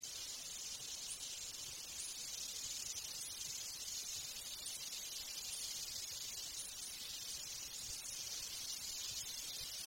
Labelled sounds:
Shining Honeycreeper (Cyanerpes lucidus)
- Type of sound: call
- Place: El Chorogo, Puerto Armuelles, Chiriquí, Panama
- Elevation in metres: 500
- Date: 2011-03-07 10:30